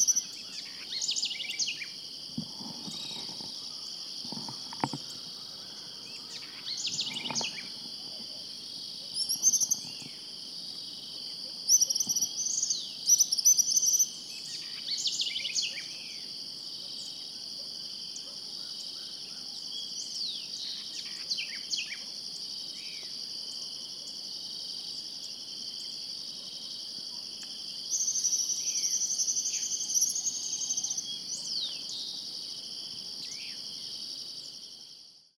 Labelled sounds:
Tropical Kingbird (Tyrannus melancholicus)
- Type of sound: song